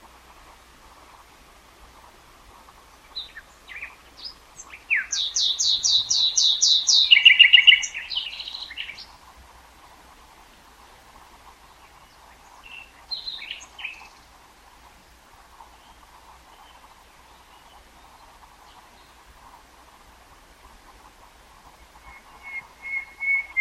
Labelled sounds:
Common Nightingale (Luscinia megarhynchos)
- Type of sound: song